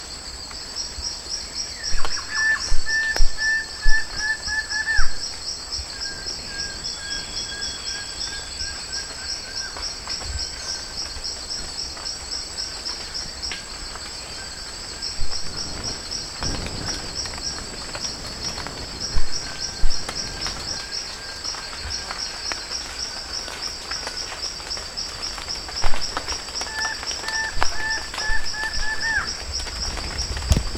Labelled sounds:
Plain-winged Antshrike (Thamnophilus schistaceus)
- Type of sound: song
- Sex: male
- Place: Novo Repartimento, Pará, Brazil
- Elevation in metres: 130
- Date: 2018-01-21 08:00